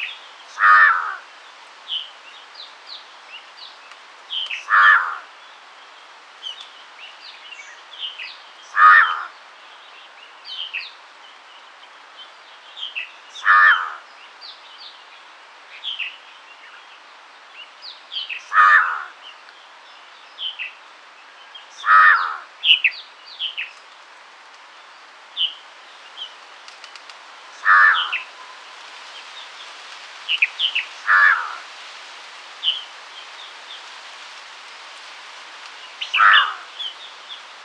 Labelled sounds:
House Crow (Corvus splendens)
- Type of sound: call